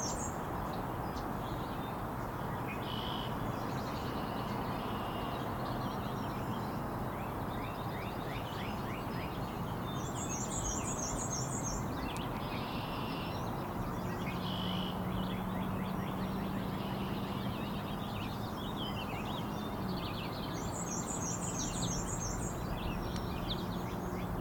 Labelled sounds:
Black-and-white Warbler (Mniotilta varia)
- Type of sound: song